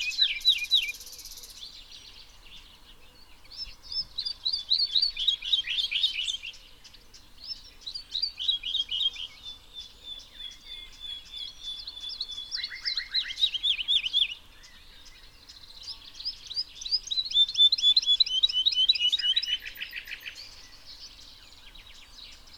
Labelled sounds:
Woodlark (Lullula arborea)
- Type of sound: song